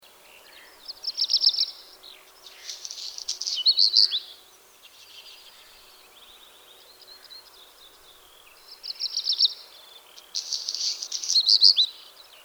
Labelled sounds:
Black Redstart (Phoenicurus ochruros)
- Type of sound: song
- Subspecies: gibraltariensis
- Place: Ozorków, Polska, Poland
- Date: 2010-04-05 10:00